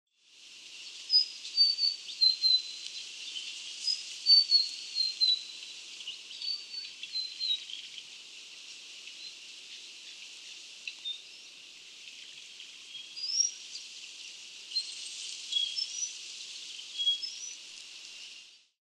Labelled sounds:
Large-billed Leaf Warbler (Phylloscopus magnirostris)
- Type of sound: call, song
- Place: Horton Plains, Sri Lanka
- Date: 2016-03-24 6:30